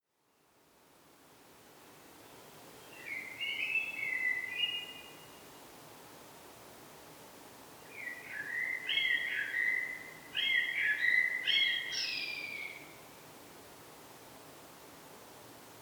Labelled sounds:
Common Blackbird (Turdus merula)
- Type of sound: song
- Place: Santa Maria, Mato Santo Espírito(near Tavira), Tavira, Faro, Portugal
- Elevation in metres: 30
- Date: 2020-02-24 03:24